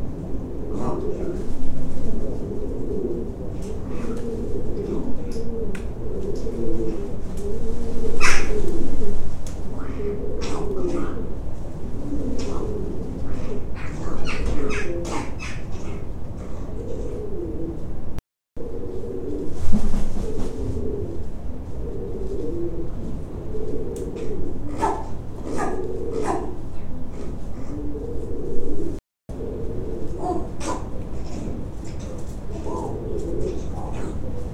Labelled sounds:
Northern Bald Ibis (Geronticus eremita)
- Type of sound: call